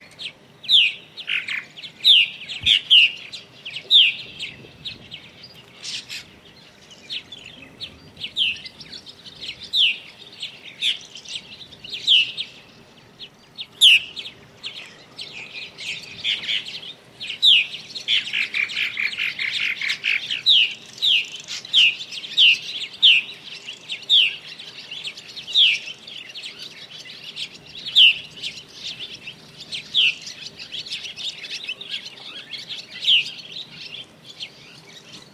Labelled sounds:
Purple Martin (Progne subis)
- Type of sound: call
- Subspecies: subis
- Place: Skidaway Island, Chatham County, GA USA, United States
- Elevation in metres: 0
- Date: 2014-06-28 07:00
- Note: Adult birds with fledged young, mostly perched on the mast of a sailboat and alternately flying around hawking insects in the adjacent marsh